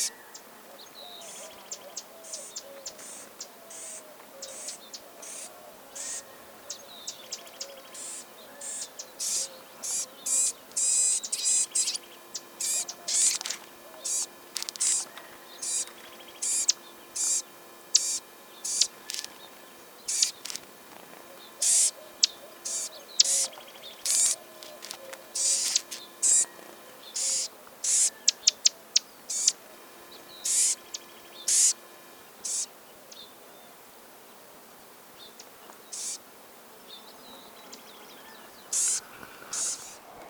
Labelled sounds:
Black-tailed Gnatcatcher (Polioptila melanura)